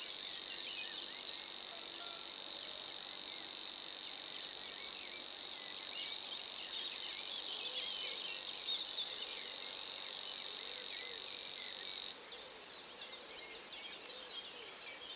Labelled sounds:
Savi's Warbler (Locustella luscinioides)